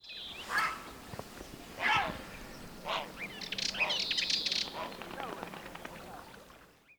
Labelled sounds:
Grey Heron (Ardea cinerea)
- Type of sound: flight call
- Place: Tinja, Gouvernorat de Bizerte, Tunisia
- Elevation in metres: 50
- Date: 2016-02-03 14:15